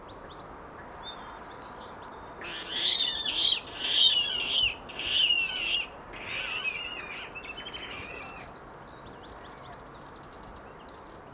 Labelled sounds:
Water Rail (Rallus aquaticus)
- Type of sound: call
- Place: Ribeira do Almargem, Tavira, Faro, Portugal
- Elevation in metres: 0
- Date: 2020-04-03 08:30